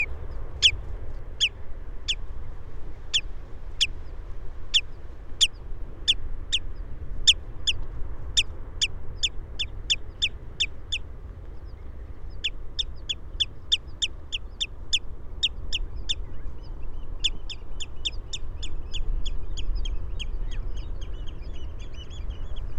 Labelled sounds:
Common Redshank (Tringa totanus)
- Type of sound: alarm call
- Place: Tory Island, County Donegal, County Donegal, Ireland
- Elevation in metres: 10
- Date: 2021-06-05 13:00